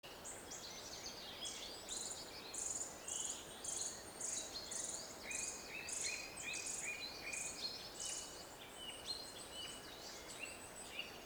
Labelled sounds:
Eurasian Nuthatch (Sitta europaea)
- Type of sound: call
- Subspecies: rubiginosa
- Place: Lerik, Ardabil Province, Azerbaijan
- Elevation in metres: 1100
- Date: 2019-04-05 18:30